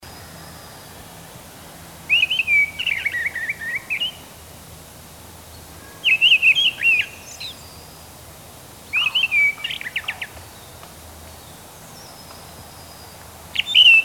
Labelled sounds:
Mistle Thrush (Turdus viscivorus)
- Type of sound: song
- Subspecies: viscivorus
- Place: Skåne: 1 km W Snogeholm Slot, Sweden
- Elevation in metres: 58
- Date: 2019-03-30 13:27